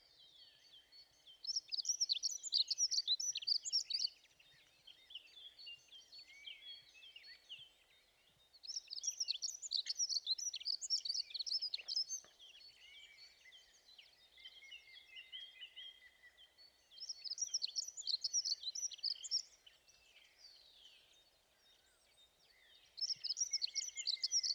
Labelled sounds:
Dunnock (Prunella modularis)
- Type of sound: song
- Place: Ettenheimweiler Fischteiche, Freiburg, Baden-Württemberg, Germany
- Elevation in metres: 190
- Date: 2019-03-25 08:22